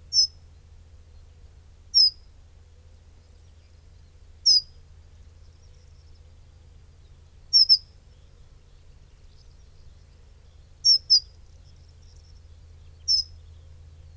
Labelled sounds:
Dunnock (Prunella modularis)
- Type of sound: call